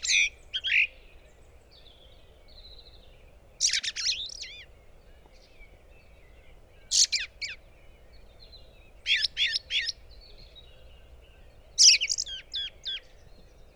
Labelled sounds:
Ring Ouzel (Turdus torquatus)
- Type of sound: song